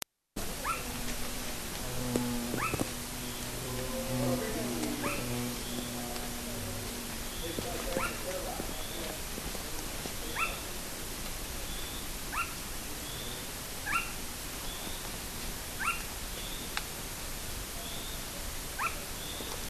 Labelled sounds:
Blackish Tapaculo (Scytalopus latrans)
- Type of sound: song
- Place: Alto Cantagallos, San Vicente, Yariguies, Santander, 06°49’N, 73°22, Colombia
- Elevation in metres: 2400